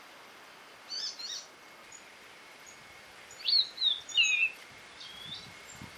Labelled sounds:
Band-tailed Manakin (Pipra fasciicauda)
- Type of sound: call, song
- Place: Parque Estadual Altamiro de Moura Pacheco, Goianápolis, Goiás, Brazil
- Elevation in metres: 800
- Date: 2022-09-07 10:19